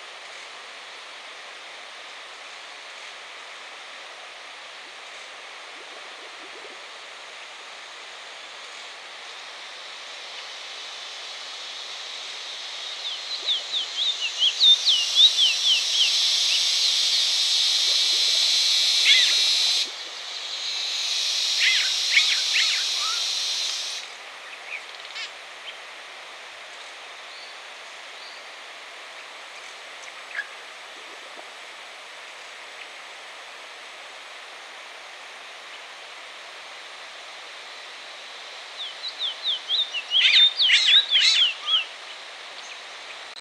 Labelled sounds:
Chestnut-bellied Seed Finch (Sporophila angolensis)
- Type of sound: song